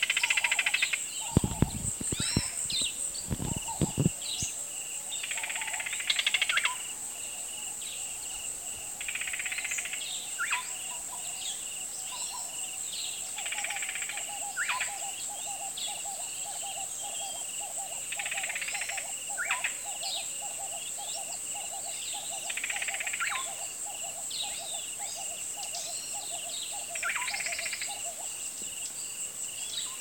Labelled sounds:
Yellow-crowned Gonolek (Laniarius barbarus)
- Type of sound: masl approx alarm call, song
- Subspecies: barbarus
- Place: Mole National Park, Ghana
- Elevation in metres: 150
- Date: 2021-11-03 07:00